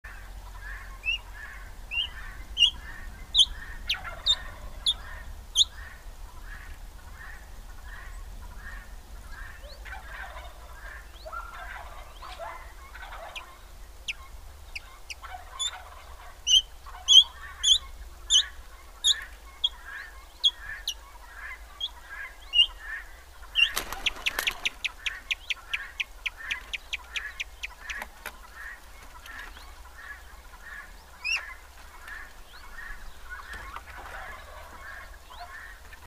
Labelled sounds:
Black-winged Kite (Elanus caeruleus)
- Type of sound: call, flight call
- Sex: female, male
- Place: espartinas, sevilla, andalucía, Spain
- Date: 2017-01-20